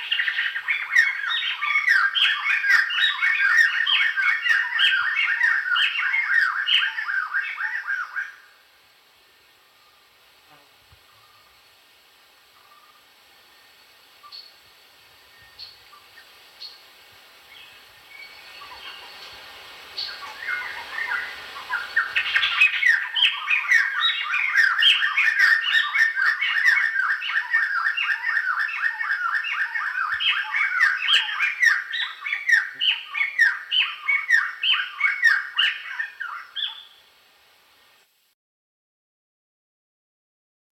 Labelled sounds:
Black-hooded Laughingthrush (Garrulax milleti)
- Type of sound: song